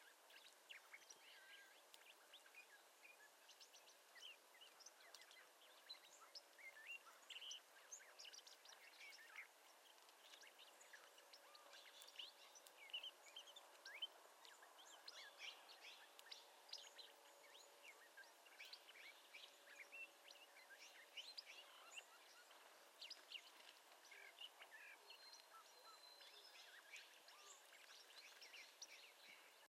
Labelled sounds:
Curve-billed Thrasher (Toxostoma curvirostre)